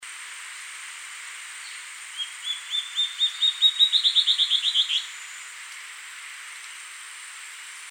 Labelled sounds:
Band-tailed Antbird (Hypocnemoides maculicauda)
- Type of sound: song
- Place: Parque Nacional da Amazônia, Brazil
- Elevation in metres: 90
- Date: 2000-09-04 11:12
- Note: transitional forest, beside igarapé